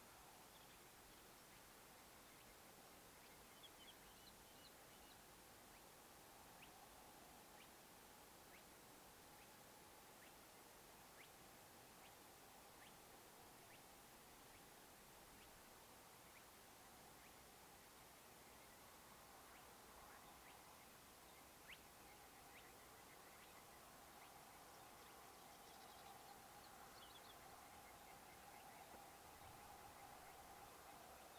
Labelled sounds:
Spotted Crake (Porzana porzana)
- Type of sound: song